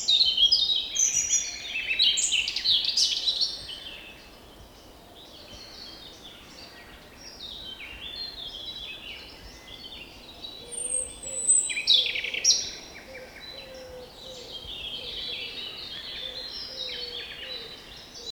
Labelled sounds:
Eurasian Blackcap (Sylvia atricapilla)